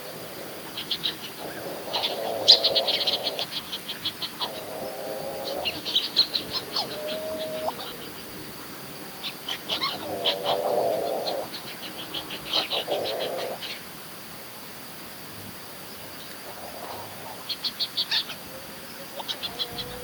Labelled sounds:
Galapagos Petrel (Pterodroma phaeopygia)